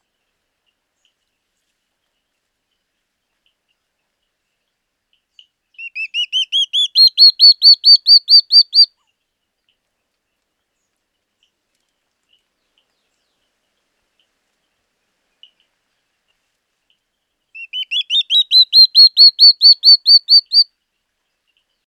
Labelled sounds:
Crescent-faced Antpitta (Grallaricula lineifrons)
- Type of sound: song